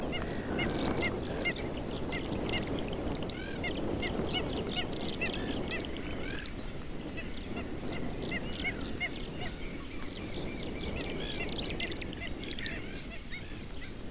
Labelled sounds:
White-backed Stilt (Himantopus melanurus)
- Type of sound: call
- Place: Mostardas area, Rio Grande do Sul, Brazil
- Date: 2005-08-03 07:30
- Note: ID certainty 100%. (Archiv. tape 379 side B track 16 seq. A)